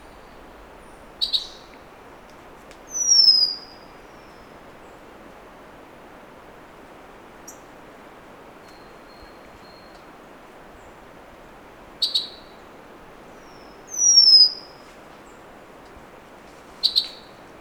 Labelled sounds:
Antillean Euphonia (Chlorophonia musica)
- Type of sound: call
- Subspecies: flavifrons
- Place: Des Cartier Trail, St Lucia
- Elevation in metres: 300
- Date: 2018-12-27 14:30
- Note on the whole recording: Two cuts of the same bird calling just a short distance away. Multiple euphonias calling in the background as well